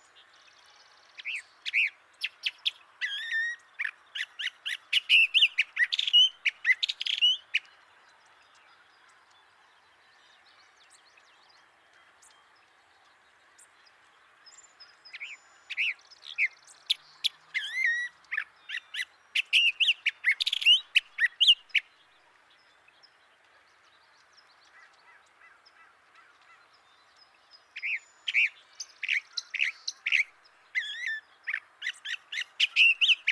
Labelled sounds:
California Thrasher (Toxostoma redivivum)
- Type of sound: song